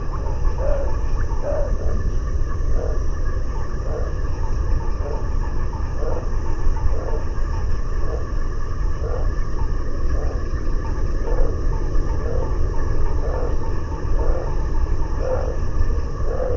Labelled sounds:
Bare-throated Tiger Heron (Tigrisoma mexicanum)
- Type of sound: song
- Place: Minatitlán, Minatitlán, Veracruz, Mexico
- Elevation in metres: 30
- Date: 2019-02-07 20:00